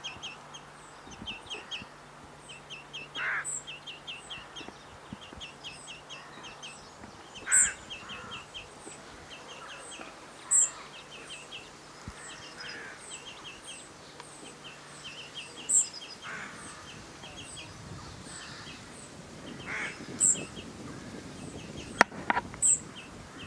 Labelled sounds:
Spotted Flycatcher (Muscicapa striata)